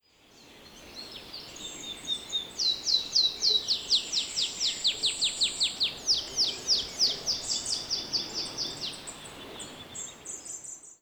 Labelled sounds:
Atlantic Canary (Serinus canaria)
- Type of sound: song
- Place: Povoaçao, Sao Miguel, Azores, Portugal
- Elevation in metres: 280
- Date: 2015-07-04 11:00
- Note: Singing in flight